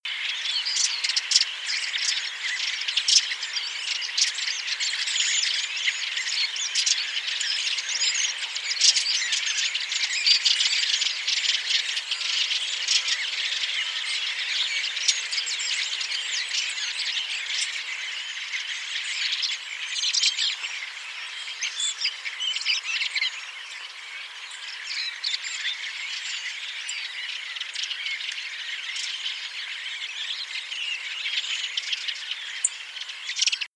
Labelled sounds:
Redwing (Turdus iliacus)
- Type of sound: alarm call, call, flight call, song
- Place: Moisson, Yvelines, Île-de-France, France
- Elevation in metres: 30
- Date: 2018-11-24 09:00